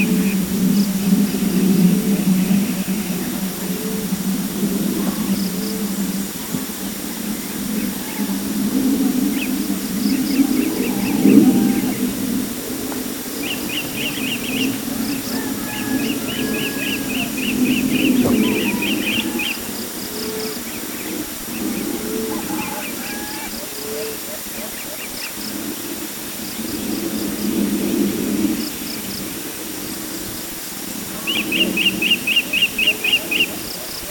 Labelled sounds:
Blue-throated Bee-eater (Merops viridis)
- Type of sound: call